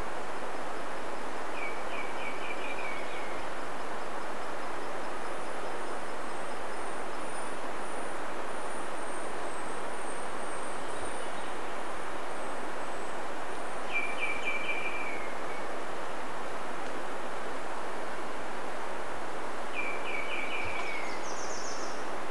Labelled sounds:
Olive-striped Flycatcher (Mionectes olivaceus)
- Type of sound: song